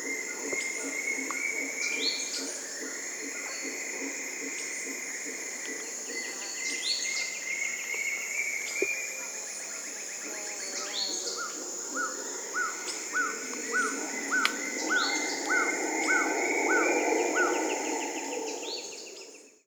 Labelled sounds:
Amazonian Trogon (Trogon ramonianus)